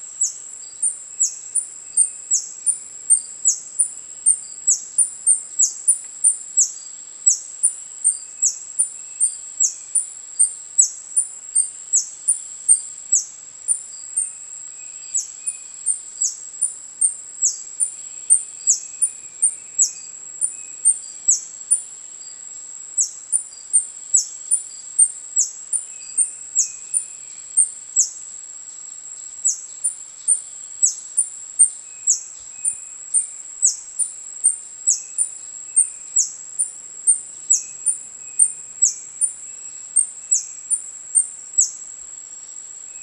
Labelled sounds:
Tooth-billed Hummingbird (Androdon aequatorialis)
- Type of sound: song